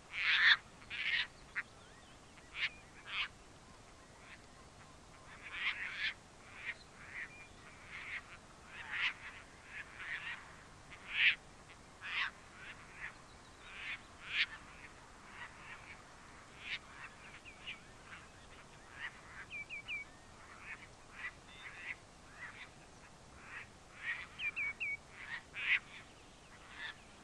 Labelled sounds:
Caspian Tern (Hydroprogne caspia)
- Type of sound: call